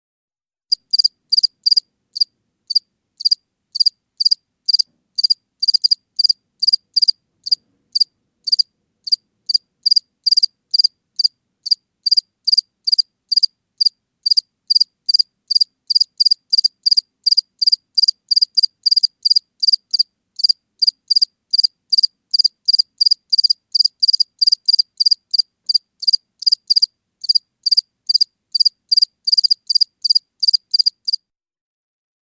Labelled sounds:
House cricket (Acheta domesticus)
- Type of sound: calling song
- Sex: male
- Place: Amsterdam, Amsterdam, Noord-Holland, Netherlands
- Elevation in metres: 0
- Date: 1992-09-22